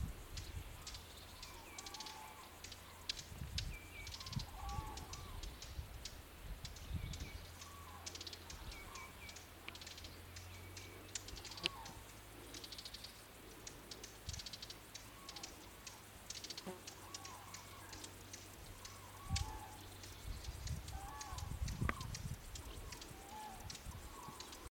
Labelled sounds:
Lesser Whitethroat (Curruca curruca)
- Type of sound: alarm call